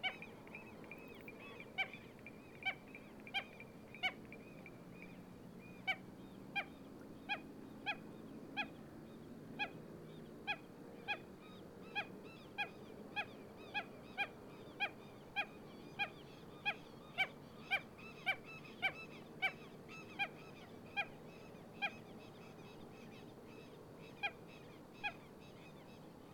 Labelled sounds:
White-backed Stilt (Himantopus melanurus)